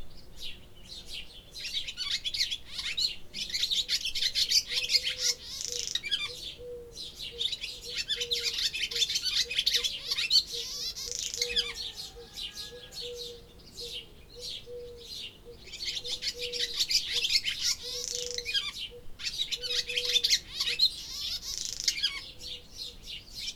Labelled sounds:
Barn Swallow (Hirundo rustica)
- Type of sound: call